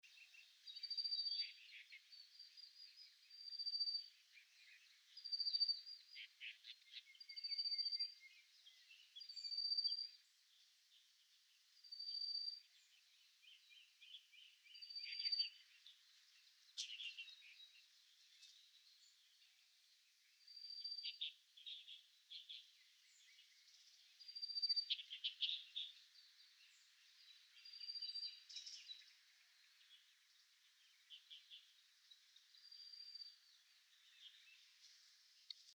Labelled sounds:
Rufous-faced Warbler (Abroscopus albogularis)
- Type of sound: song
- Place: Yexie, Songjiang, Shanghai, China
- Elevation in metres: 0
- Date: 2023-03-19 07:36